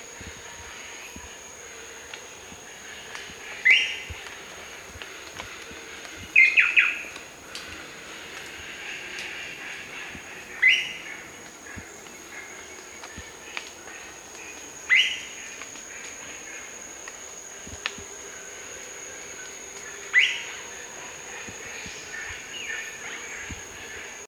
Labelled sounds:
Blue-backed Manakin (Chiroxiphia pareola)
- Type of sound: call